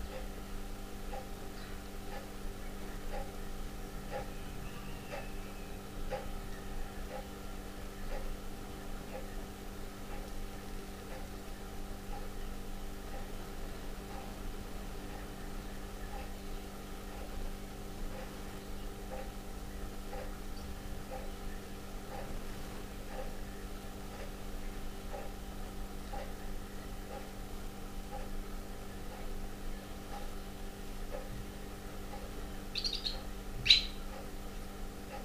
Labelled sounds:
Barn Swallow (Hirundo rustica)